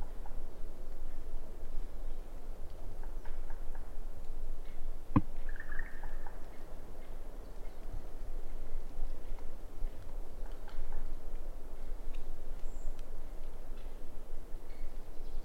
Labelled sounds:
Black Woodpecker (Dryocopus martius)